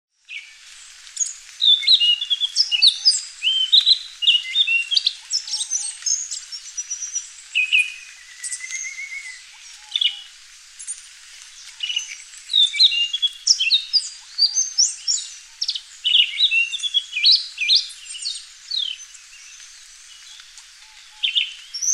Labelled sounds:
Yellow-legged Thrush (Turdus flavipes)
- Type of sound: song
- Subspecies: venezuelensis
- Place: Yacambu NP, Lara 1300 -, Venezuela
- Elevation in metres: 1750
- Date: 1993-05-15